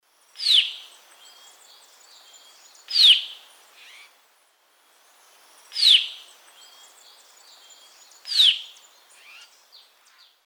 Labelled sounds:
Turquoise Jay (Cyanolyca turcosa)
- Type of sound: call
- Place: Napo: upper Cordillera de los Huacamayos, Ecuador
- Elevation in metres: 2200